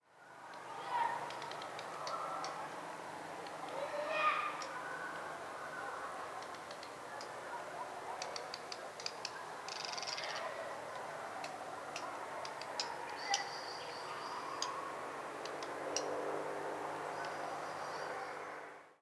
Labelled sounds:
Black Redstart (Phoenicurus ochruros)
- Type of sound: call
- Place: Centre de Camping, Ain Soltane, Ghardimaou, Gouvernorat de Jendouba, Tunisia
- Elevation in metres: 750
- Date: 2015-11-13 17:30